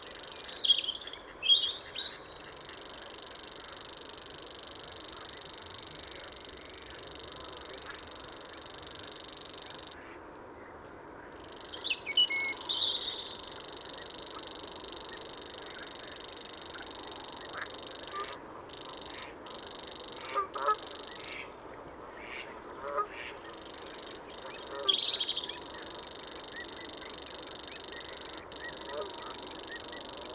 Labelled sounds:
Common Grasshopper Warbler (Locustella naevia)
- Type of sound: song